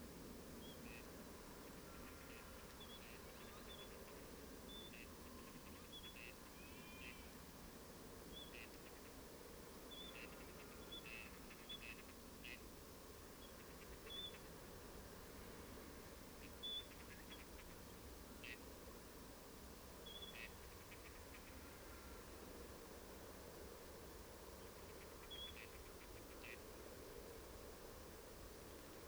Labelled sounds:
Gadwall (Mareca strepera)